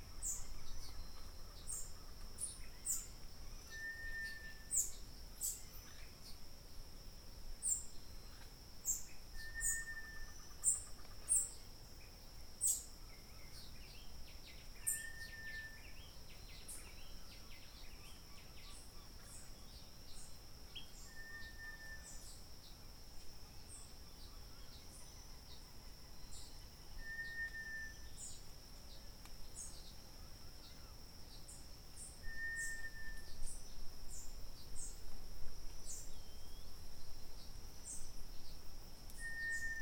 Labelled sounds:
Sunbittern (Eurypyga helias)
- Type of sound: song